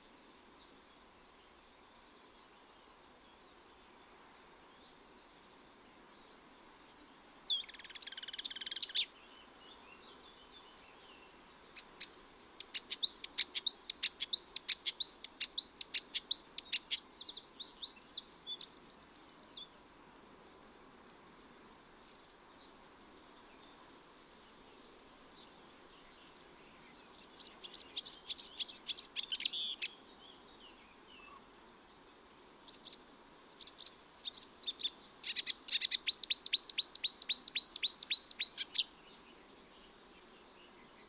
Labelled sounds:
Marsh Warbler (Acrocephalus palustris)
- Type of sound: song